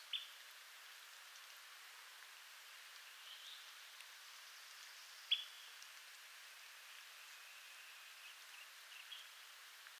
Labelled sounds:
Alder Flycatcher (Empidonax alnorum)
- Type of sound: call